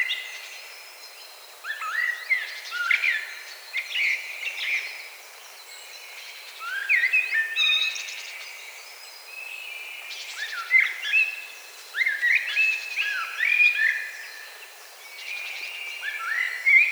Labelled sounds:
Common Blackbird (Turdus merula)
- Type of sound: song